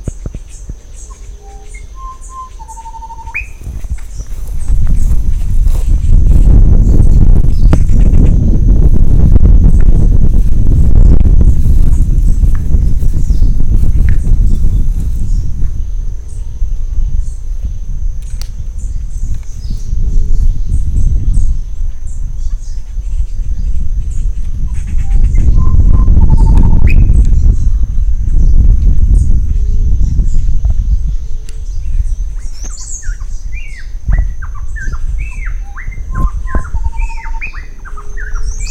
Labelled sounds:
Rufous-and-white Wren (Thryophilus rufalbus)